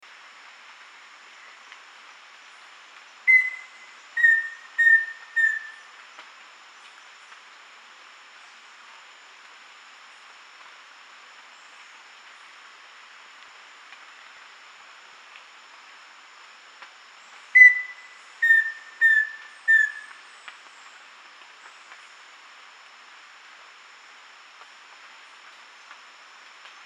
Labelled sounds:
Black-faced Antthrush (Formicarius analis)
- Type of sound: song
- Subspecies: hoffmanni
- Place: Esquinas lodge, Piedras Blancas NP, Puntarenas, Costa Rica
- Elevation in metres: 260
- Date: 2016-12-12 06:08
- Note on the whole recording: Same bird as XC411324, XC411327